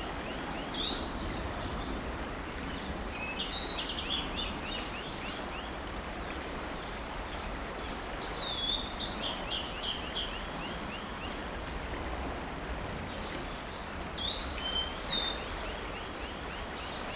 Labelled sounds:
Asian Stubtail (Urosphena squameiceps)
- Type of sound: song